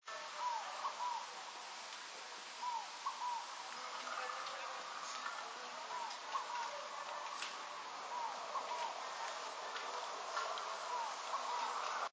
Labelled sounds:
Scaled Dove (Columbina squammata)
- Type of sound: song
- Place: Praia do Forte, Bahia, Brazil
- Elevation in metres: 10
- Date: 2012-12-06 14:19